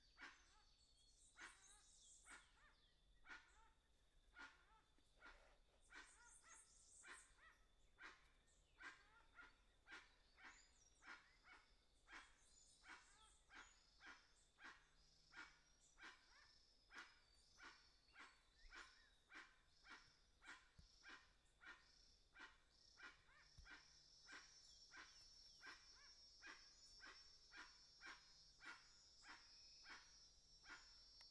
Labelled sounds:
Dusky-legged Guan (Penelope obscura)